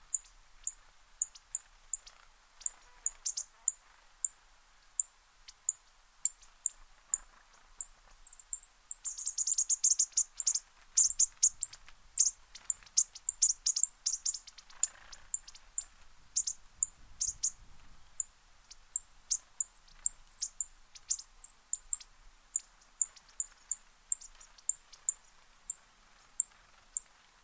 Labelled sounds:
American Bushtit (Psaltriparus minimus)
- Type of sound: tiny chip notes
- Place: White Mountains, California, United States
- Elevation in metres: 2590
- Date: 2007-07-04 08:39